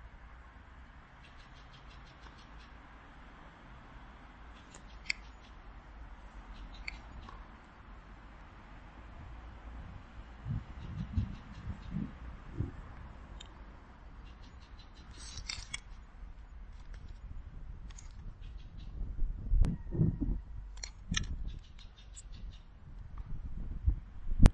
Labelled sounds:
Fieldfare (Turdus pilaris)
- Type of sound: call